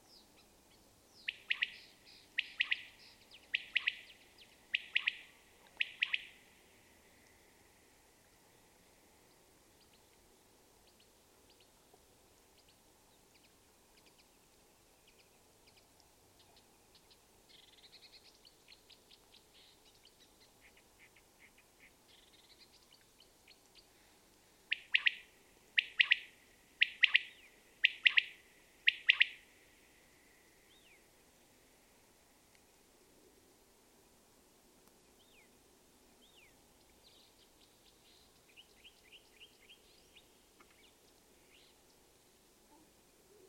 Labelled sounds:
Common Quail (Coturnix coturnix)
- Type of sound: song